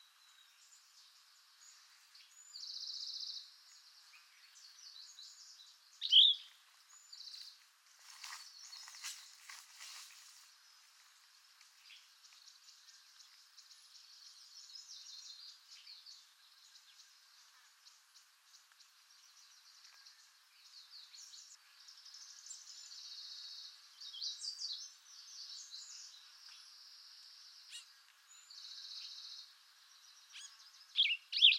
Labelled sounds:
Plumbeous Vireo (Vireo plumbeus)
- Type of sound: song